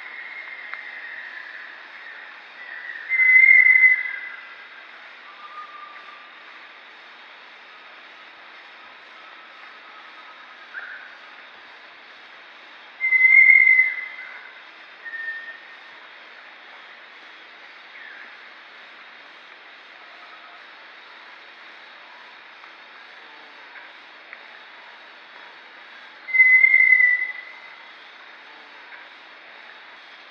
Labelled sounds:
Little Tinamou (Crypturellus soui)
- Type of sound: call